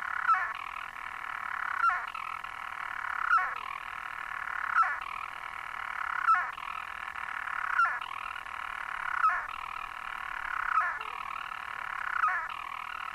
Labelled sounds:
European Storm Petrel (Hydrobates pelagicus)
- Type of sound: song